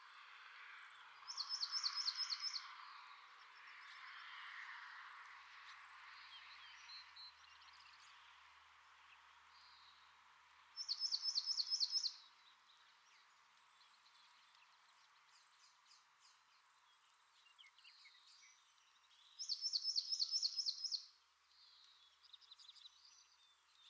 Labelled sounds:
Dark-eyed Junco (Junco hyemalis)
- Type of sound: song
- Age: adult
- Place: Flagstaff, Coconino County, Arizona, United States
- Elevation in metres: 2400
- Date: 2020-07-18 08:19